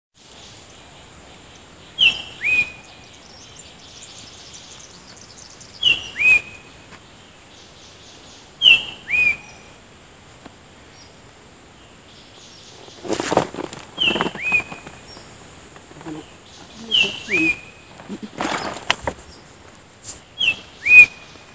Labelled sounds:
Waller's Starling (Onychognathus walleri)
- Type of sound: call
- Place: Chama forest, Meru, Arusha Region, Tanzania
- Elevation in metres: 1300
- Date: 2020-12-24
- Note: recorded by juma, sound amplified